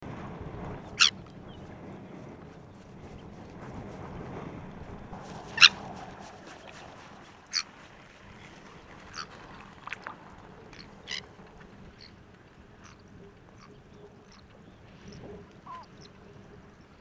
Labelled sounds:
Sabine's Gull (Xema sabini)
- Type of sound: call
- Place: Freshwater Lake, Barrow, North Slope Borough, Alaska, United States
- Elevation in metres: 10
- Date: 2014-06-15 20:00
- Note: natural vocalization; calls from one of the same birds as in XC185597, given in flight